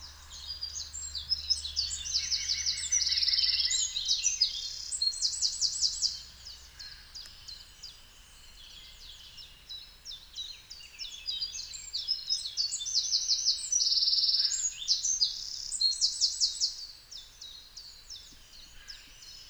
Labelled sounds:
Eurasian Wren (Troglodytes troglodytes)
- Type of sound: song